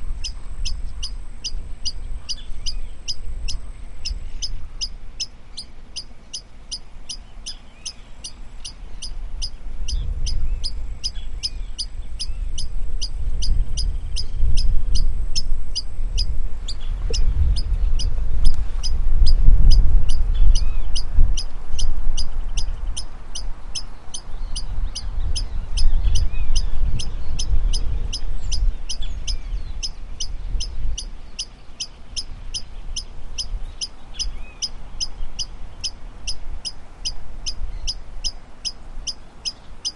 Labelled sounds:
Solitary Sandpiper (Tringa solitaria)
- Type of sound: call